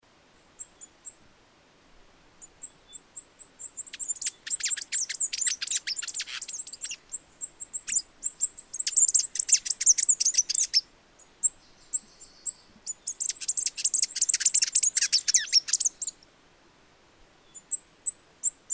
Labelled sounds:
Black-headed Hemispingus (Pseudospingus verticalis)
- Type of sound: song
- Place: San Andres-Jimbura road, Cordillera Las Lagunillas, Zamora-Chinchipe, Ecuador
- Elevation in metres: 3000
- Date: 2012-04-11 07:45
- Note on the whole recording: response to playback from a pair of birds, singing from the tops of trees in roadside elfin forest